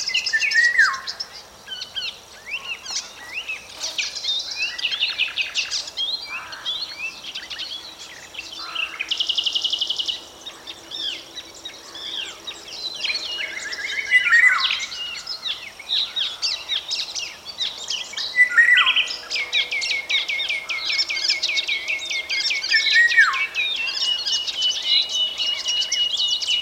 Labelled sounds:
Eurasian Golden Oriole (Oriolus oriolus)
- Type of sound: song